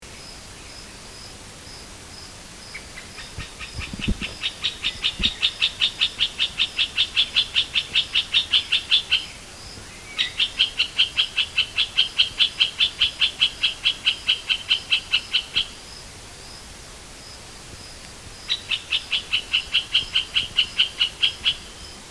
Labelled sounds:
Middle Spotted Woodpecker (Dendrocoptes medius)
- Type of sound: call
- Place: Belchovi nivi, Strelcha, Pazardzhik Province, Bulgaria
- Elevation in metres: 650
- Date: 2015-06-26 20:43